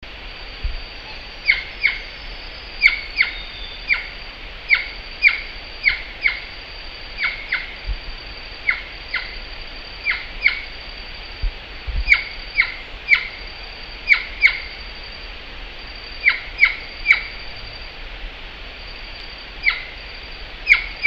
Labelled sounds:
Plush-crested Jay (Cyanocorax chrysops)
- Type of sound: call
- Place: Foz Rio Tigre, Guatambú, Santa Catarina, Brazil
- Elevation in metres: 350
- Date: 2010-04-14